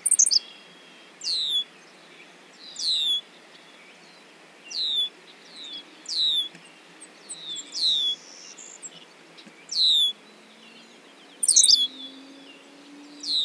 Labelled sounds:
Henslow's Sparrow (Centronyx henslowii)
- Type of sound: song